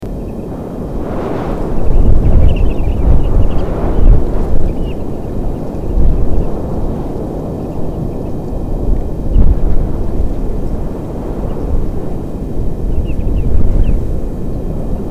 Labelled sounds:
Ruddy Turnstone (Arenaria interpres)
- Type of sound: call
- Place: Pagham Harbour entrance, United Kingdom
- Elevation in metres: 0
- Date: 2012-02-01
- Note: Small group feeding in seaweed at edge of tideline. Unfortunately strong winds prevented me from getting a better recording